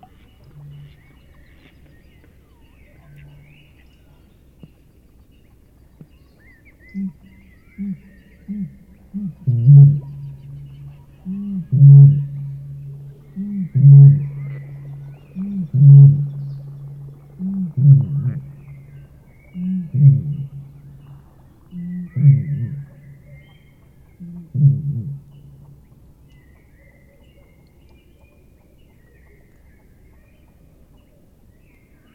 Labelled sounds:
Eurasian Bittern (Botaurus stellaris)
- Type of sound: song